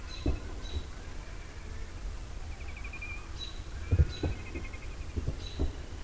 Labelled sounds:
American Robin (Turdus migratorius)
- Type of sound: call
- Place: Wood Buffalo (near Fort McMurray), Division No. 16, Alberta, Canada
- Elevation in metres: 260
- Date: 2015-05-06 21:30
- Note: This sounds very familiar to me , but I cannot put a nme again on it. I can hear the red-necked grebe in the background, but I am confused with the bird calling in the foreground. Any help would be very appreciated! thanks